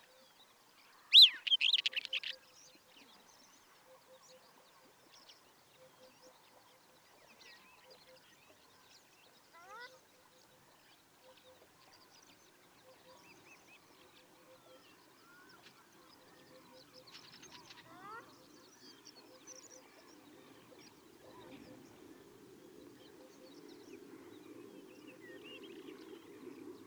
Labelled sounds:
Isabelline Wheatear (Oenanthe isabellina)
- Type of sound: song